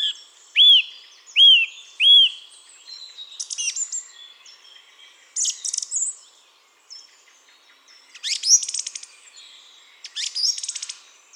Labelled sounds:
Song Thrush (Turdus philomelos)
- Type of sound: song